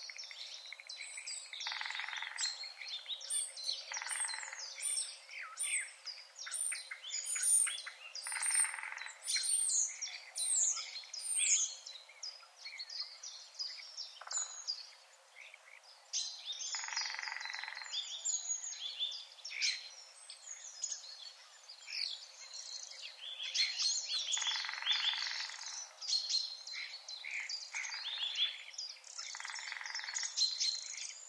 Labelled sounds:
Lesser Spotted Woodpecker (Dryobates minor)
- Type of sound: drumming